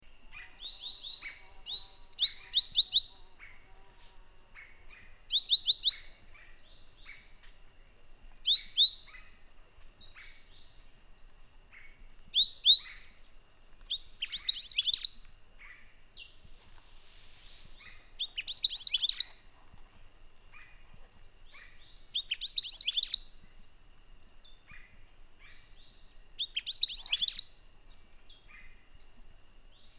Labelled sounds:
Plumbeous Euphonia (Euphonia plumbea)
- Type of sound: call, song
- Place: Mitu, Vaupes, Colombia
- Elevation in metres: 190
- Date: 2011-06-12 06:50
- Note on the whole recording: calls and song in response to playback from a male bird